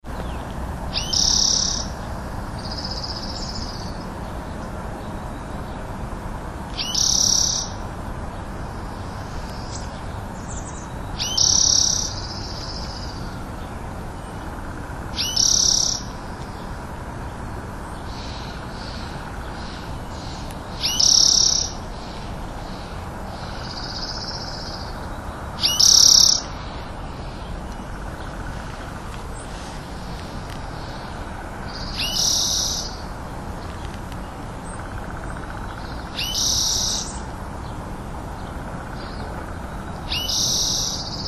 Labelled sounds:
Spotted Towhee (Pipilo maculatus)
- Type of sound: song
- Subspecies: oregonus
- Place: Christmas Hill, Victoria, Vancouver Island, British Columbia, Canada
- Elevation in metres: 60
- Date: 2011-04-13 09:00